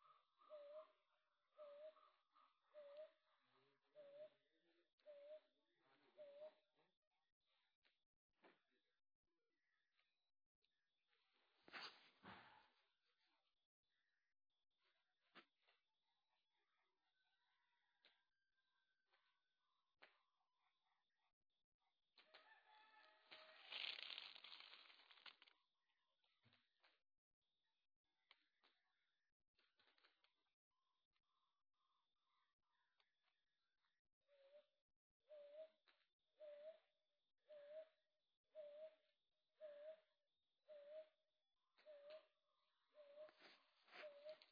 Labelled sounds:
Brown Hawk-Owl (Ninox scutulata)
- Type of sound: call